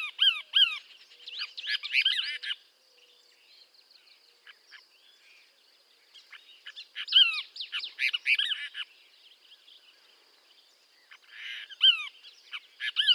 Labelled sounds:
Cassin's Kingbird (Tyrannus vociferans)
- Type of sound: dawn song